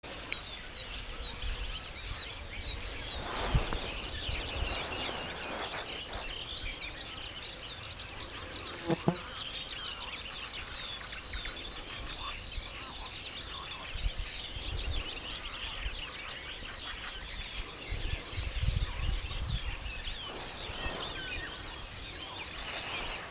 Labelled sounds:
Yellowhammer (Emberiza citrinella)
- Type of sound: song
- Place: Khvadukasy, Krasnochetayskiy rayon, Chuvashia, Russian Federation
- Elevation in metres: 60
- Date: 2017-05-27 06:00